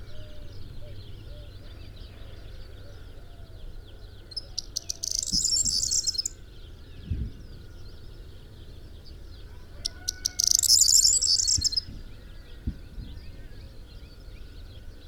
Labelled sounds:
Corn Bunting (Emberiza calandra)
- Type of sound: song